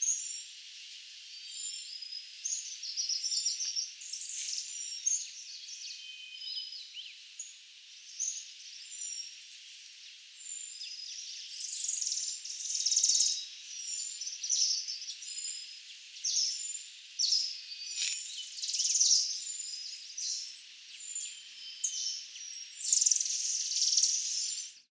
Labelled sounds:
Buff-barred Warbler (Phylloscopus pulcher)